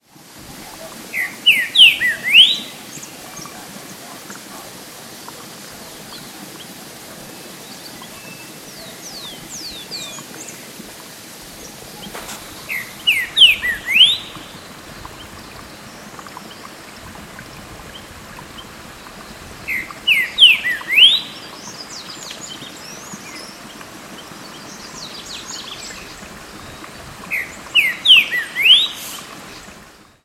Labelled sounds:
Green-winged Saltator (Saltator similis)
- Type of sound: song
- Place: Linha Bonita, Gramado, Rio Grande do Sul state, Brazil
- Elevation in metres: 600
- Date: 2013-10-28 17:00